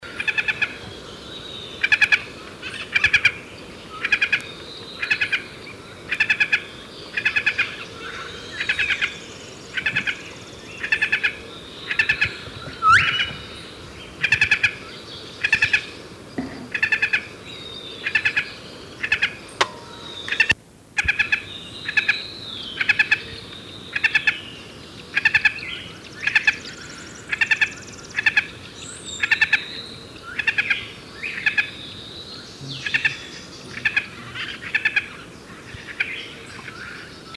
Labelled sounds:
Henna-hooded Foliage-gleaner (Clibanornis erythrocephalus)
- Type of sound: song
- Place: Loja: Tambo Negro 10 km E Macará, Ecuador
- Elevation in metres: 650
- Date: 1991-02-05 07:05